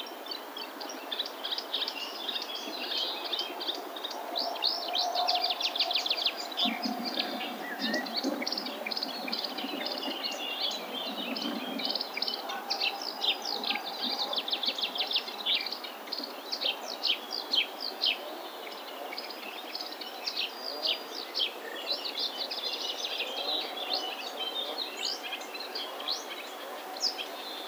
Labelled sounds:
Marsh Warbler (Acrocephalus palustris)